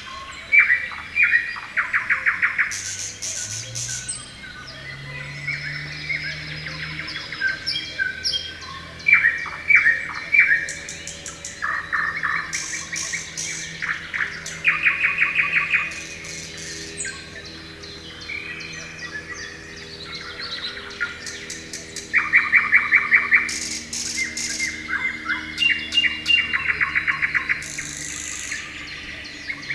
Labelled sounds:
Thrush Nightingale (Luscinia luscinia)
- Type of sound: song